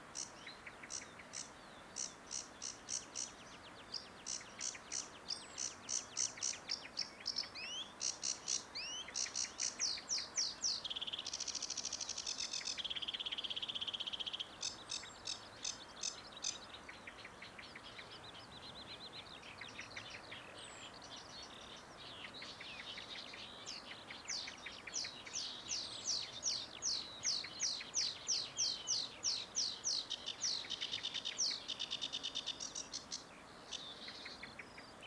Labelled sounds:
Sedge Warbler (Acrocephalus schoenobaenus)
- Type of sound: song